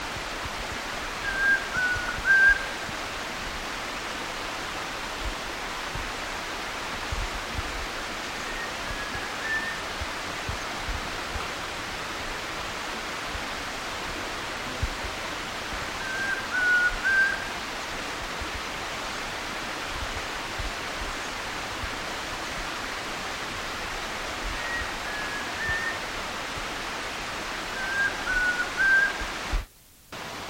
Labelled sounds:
Chestnut-crowned Antpitta (Grallaria ruficapilla)
- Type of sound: song
- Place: Soatá, Alto Onzaga, Santander, Colombia
- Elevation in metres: 2500
- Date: 2005-10-02 8:30